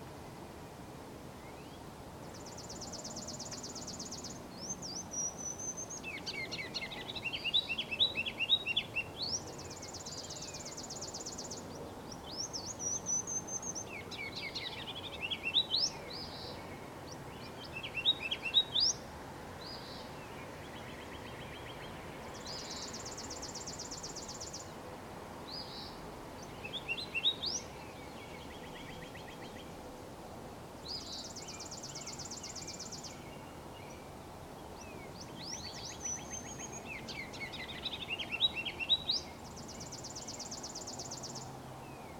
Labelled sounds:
Ruby-crowned Kinglet (Corthylio calendula)
- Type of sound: song